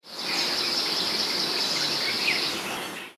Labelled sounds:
Olive-breasted Greenbul (Arizelocichla kikuyuensis)
- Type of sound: song
- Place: Gwassi Hills, Kenya
- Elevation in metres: 2150
- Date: 2015-10-28 11:00